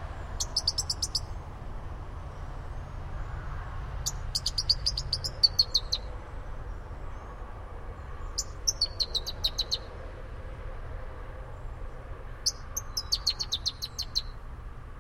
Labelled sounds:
Pyrrhuloxia (Cardinalis sinuatus)
- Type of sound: song